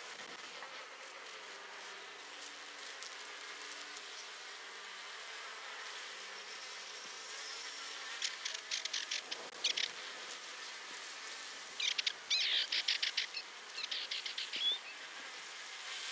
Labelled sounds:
Dartford Warbler (Curruca undata)